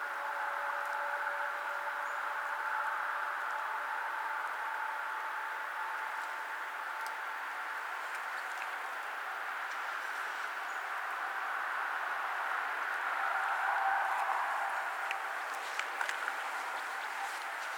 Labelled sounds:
Red Crossbill (Loxia curvirostra)
- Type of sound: call